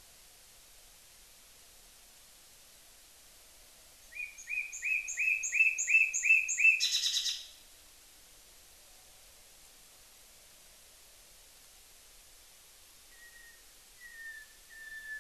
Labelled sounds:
Common Nightingale (Luscinia megarhynchos)
- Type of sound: song